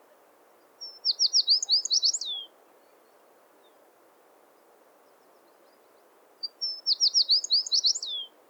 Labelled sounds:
American Tree Sparrow (Spizelloides arborea)
- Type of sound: song
- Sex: male
- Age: adult
- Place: Toolik Field Station, North Slope, Alaska, United States
- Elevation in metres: 750
- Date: 2020-05-27 07:30